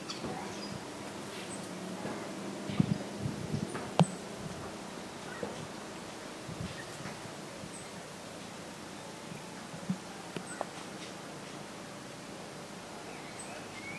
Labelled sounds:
Yucatan Woodpecker (Melanerpes pygmaeus)
- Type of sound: call